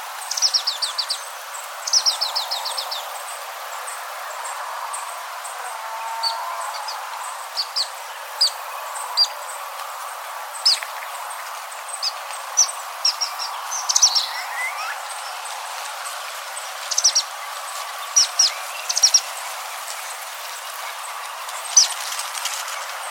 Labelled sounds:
Orange-cheeked Waxbill (Estrilda melpoda)
- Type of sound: call
- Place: Laguna Cartagena, Puerto Rico
- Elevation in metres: 50
- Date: 2010-04-05 14:50
- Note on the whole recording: Vocalizations from members of a flock of 20+, perche and in flight